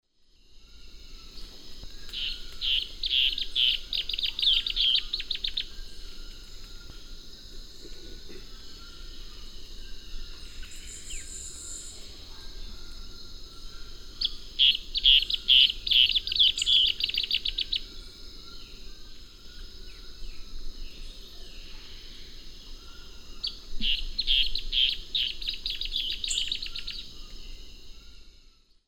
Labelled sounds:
Striated Antbird (Drymophila devillei)
- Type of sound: duet
- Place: Napo: Río Hollín 17 road km NE Archidona, Ecuador
- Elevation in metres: 750